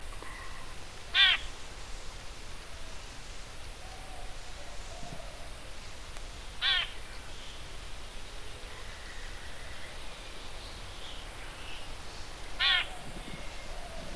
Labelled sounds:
Black-vented Oriole (Icterus wagleri)
- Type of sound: call
- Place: Teotitlan, Oaxaca, Mexico
- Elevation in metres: 1500
- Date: 2001-03-20 10:00
- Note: ID certainty 100%. (Archiv. tape 125 side A track 11 seq. A)